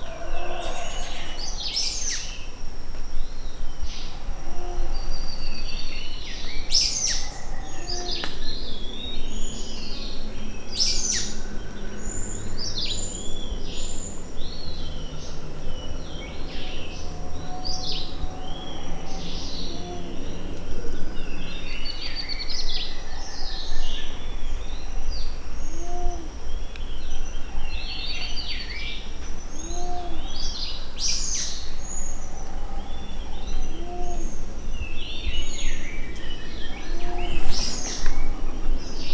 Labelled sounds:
Sulphur-bellied Flycatcher (Myiodynastes luteiventris)
- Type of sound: call